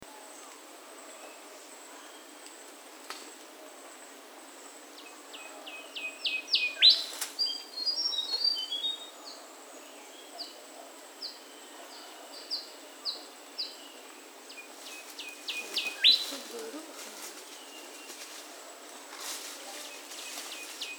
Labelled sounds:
Yellow-throated Whistler (Pachycephala macrorhyncha)
- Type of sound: song
- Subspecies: calliope
- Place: Wetar, near Naumatong Village, Maluku, Indonesia
- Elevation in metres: 15
- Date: 2013-10-21 16:24